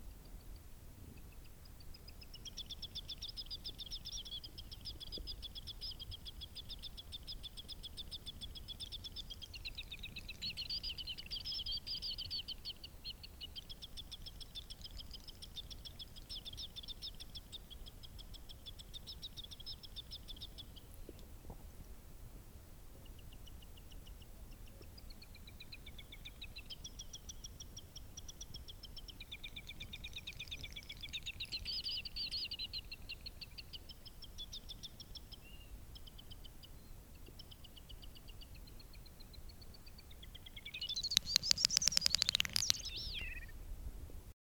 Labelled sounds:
Great Snipe (Gallinago media)
- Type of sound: song